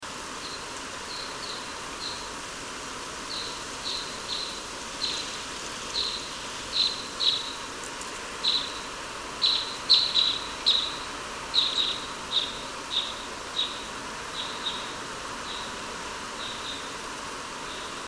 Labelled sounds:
Red Crossbill (Loxia curvirostra)
- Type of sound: flight call
- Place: Fermansbo Urskog, parkeringen, Sweden
- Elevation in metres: 100
- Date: 2021-03-06 08:00